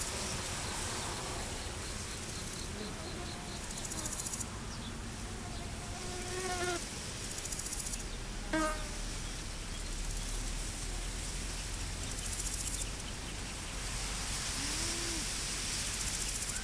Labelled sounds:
Chrysochraon dispar
- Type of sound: calling song